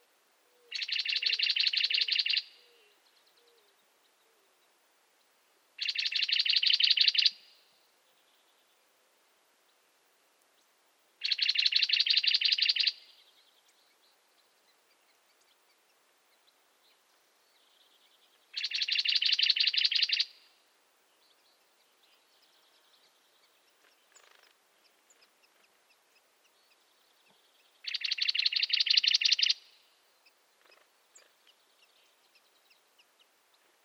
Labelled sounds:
Juniper Titmouse (Baeolophus ridgwayi)
- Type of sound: song